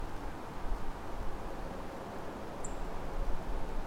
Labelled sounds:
Song Thrush (Turdus philomelos)
- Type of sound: nocturnal flight call
- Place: Great Britain (near London), Greater London, England, United Kingdom
- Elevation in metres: 70
- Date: 2020-11-03 23:30